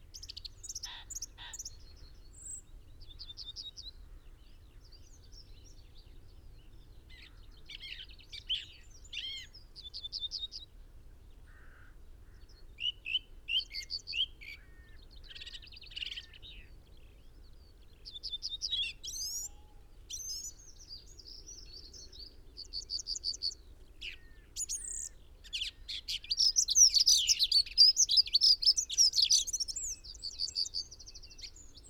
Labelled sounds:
Song Thrush (Turdus philomelos)
- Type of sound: song